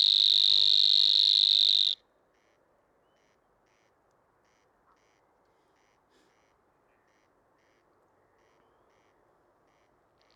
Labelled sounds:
Savi's Warbler (Locustella luscinioides)
- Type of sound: song